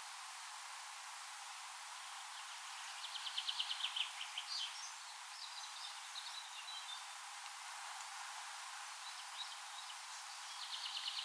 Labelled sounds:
Common Chaffinch (Fringilla coelebs)
- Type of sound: song